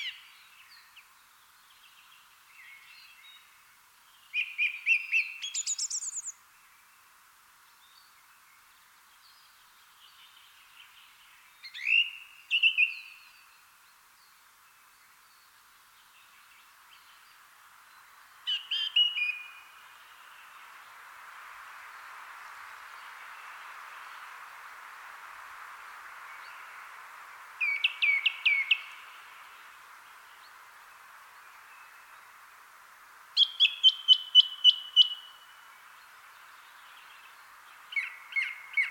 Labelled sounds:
Song Thrush (Turdus philomelos)
- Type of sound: song